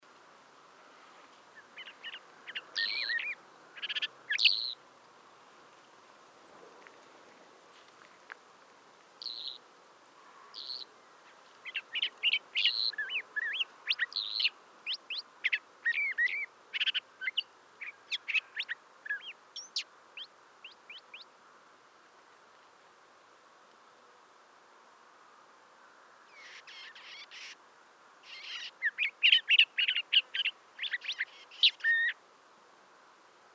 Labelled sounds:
Curve-billed Thrasher (Toxostoma curvirostre)
- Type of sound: song, whisper song
- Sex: male
- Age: adult
- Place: Willcox, Cochise Co., Arizona, United States
- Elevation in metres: 1200
- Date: 2016-10-06 13:10
- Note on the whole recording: singing from the tops of a tall shrub or a yucca stalk at the Old City Cemetery in SE Willcox; RPB; rather soft song toward whisper song; intervals shortened at 2:40 and 4:58